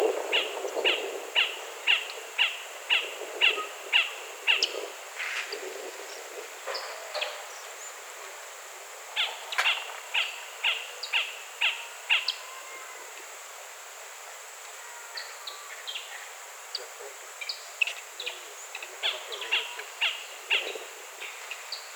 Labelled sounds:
Spot-flanked Barbet (Tricholaema lacrymosa)
- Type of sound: song
- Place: Wumingu (near Wundanyi), Wundanyi, Taita-Taveta County, Kenya
- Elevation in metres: 1800
- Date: 2022-04-20 09:30
- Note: pair seen while recording this song